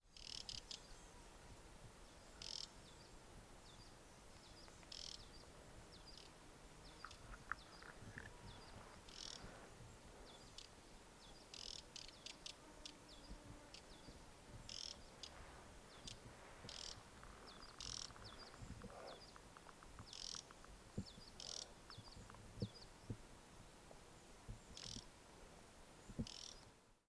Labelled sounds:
Taiga Flycatcher (Ficedula albicilla)
- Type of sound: call
- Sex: female
- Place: Bat-Ulzii, Övörkhangai, Mongolia
- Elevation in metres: 2500
- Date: 2019-07-19 19:30
- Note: Female calling from open larch forest. Also Hume's Warbler